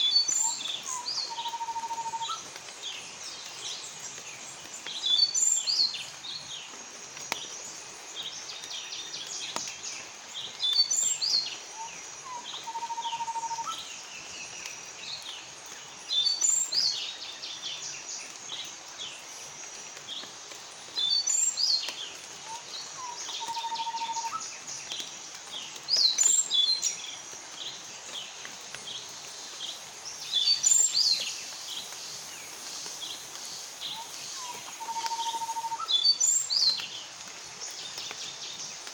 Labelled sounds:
Orange-billed Nightingale-Thrush (Catharus aurantiirostris)
- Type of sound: song